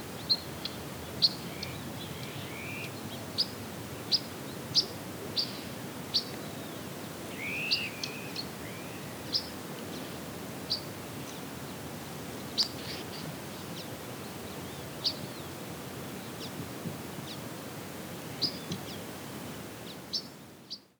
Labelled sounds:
European Pied Flycatcher (Ficedula hypoleuca)
- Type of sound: call